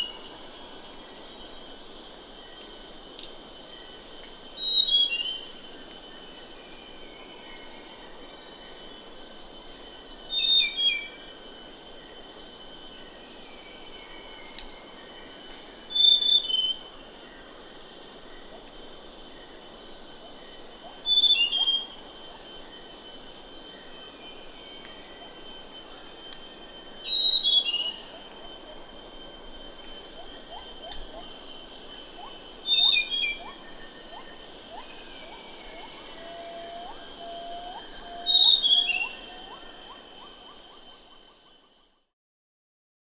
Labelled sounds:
Grey-chested Jungle Flycatcher (Cyornis umbratilis)
- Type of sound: song